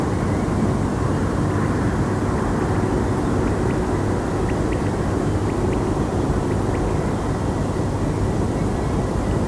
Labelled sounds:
Common Quail (Coturnix coturnix)
- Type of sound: flight call, nocturnal flight call, song
- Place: Chesterton, Cambridge, United Kingdom
- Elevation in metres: 10
- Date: 2019-05-01 03:59
- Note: Song from a flying migrant